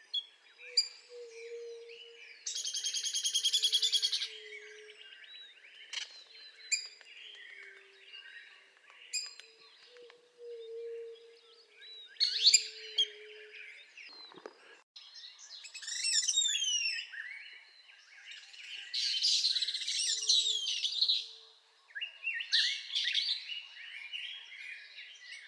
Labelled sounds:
Thick-billed Kingbird (Tyrannus crassirostris)
- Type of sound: call